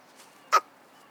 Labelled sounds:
Carrion Crow (Corvus corone)
- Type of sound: call
- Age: adult
- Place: Garden of the botanical school (near Paris), Arrondissement de Paris, Île-de-France, France
- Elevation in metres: 40
- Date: 2020-03-09 17:30
- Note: Ringed crow G236 (2cy youngling, still living with its parents) 'sneezing'. Distance: <5m Edits: none Equipment: Sennheiser ME66 + Olympus LS-12